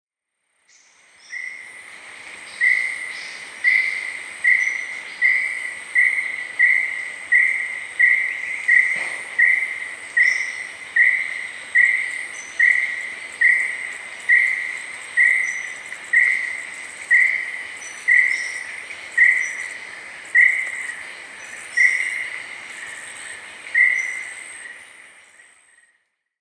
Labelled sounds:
Blue-eared Barbet (Psilopogon duvaucelii)
- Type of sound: call
- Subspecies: cyanotis
- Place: Huai Kha Khaeng Wildlife Sanctuary, Nakhon Sawan, Thailand
- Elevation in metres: 220
- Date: 2014-12-07 15:30